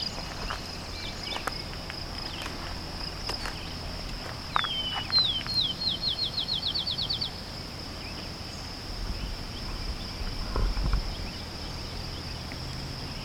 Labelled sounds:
Field Sparrow (Spizella pusilla)
- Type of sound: song